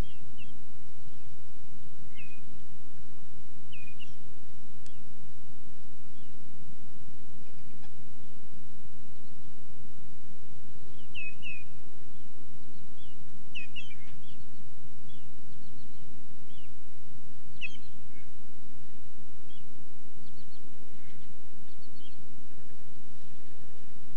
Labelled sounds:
Little Ringed Plover (Charadrius dubius)
- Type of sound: call